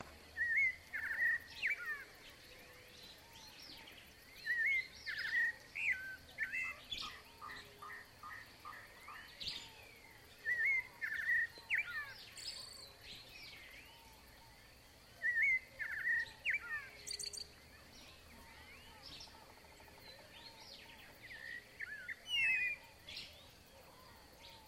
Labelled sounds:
Rufous-backed Thrush (Turdus rufopalliatus)
- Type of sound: call, song
- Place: Rancho Primavera, El Tuito, Jalisco, Mexico
- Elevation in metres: 587
- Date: 2010-05-23 8:10
- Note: one call note at end of song sequence